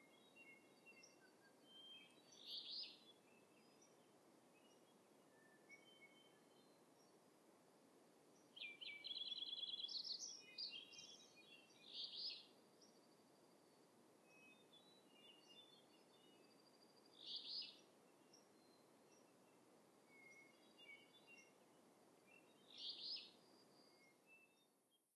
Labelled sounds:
Alder Flycatcher (Empidonax alnorum)
- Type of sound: song